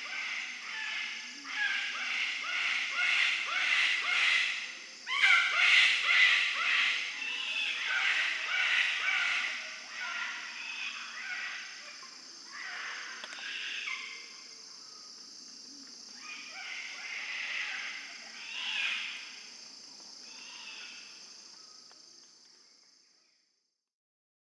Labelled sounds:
Sulphur-crested Cockatoo (Cacatua galerita)
- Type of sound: call